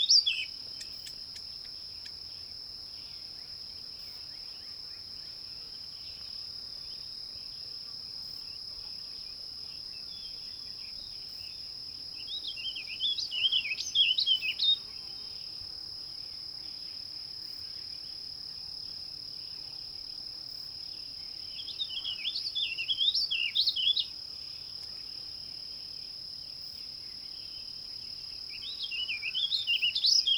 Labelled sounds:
Warbling Vireo (Vireo gilvus)